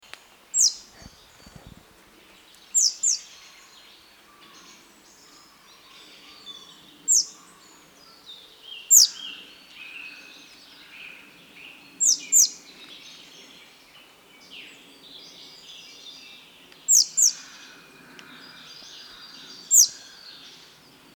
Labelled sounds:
Great Tit (Parus major)
- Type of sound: call
- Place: Lheebroekerzand, Drenthe, Netherlands
- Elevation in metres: 8
- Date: 2009-03-16
- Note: This really is a great tit!